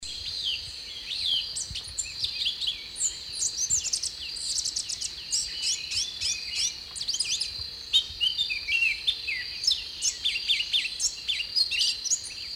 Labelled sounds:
Yellow-legged Thrush (Turdus flavipes)
- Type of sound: song
- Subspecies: venezuelensis
- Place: Magdalena: San Lorenzo ridge, Sierra Nevada de Santa Marta, Colombia
- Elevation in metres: 1450
- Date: 2007-02-24 06:05
- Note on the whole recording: Edge of clearing in humid forest with coffee. Krabbe (2008) cut 4. Tape reference: A 275-287